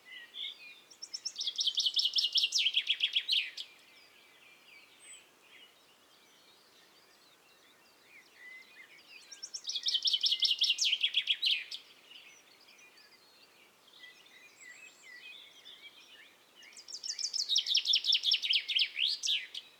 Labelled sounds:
Common Chaffinch (Fringilla coelebs)
- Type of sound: song